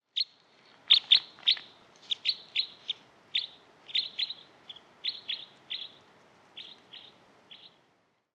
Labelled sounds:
Red Crossbill (Loxia curvirostra)
- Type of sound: flight call
- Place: Bäcksjön, Umeå, Västerbottens län, Sweden
- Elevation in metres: 70
- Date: 2024-02-05 08:30
- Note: SNR 51dB (ISO/ITU). Call type N4/C